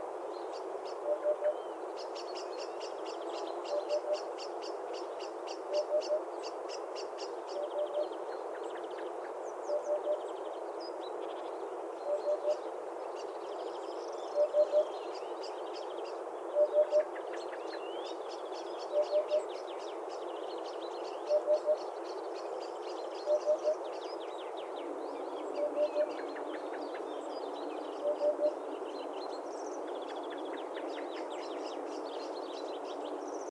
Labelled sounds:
Eurasian Hoopoe (Upupa epops)
- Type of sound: song